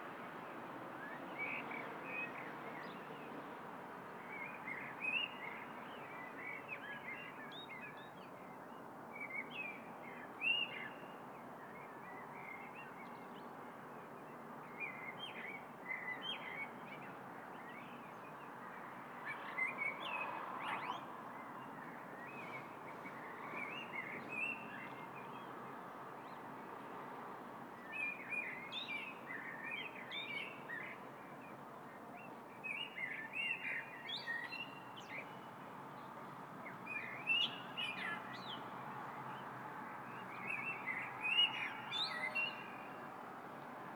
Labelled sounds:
Common Blackbird (Turdus merula)
- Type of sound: song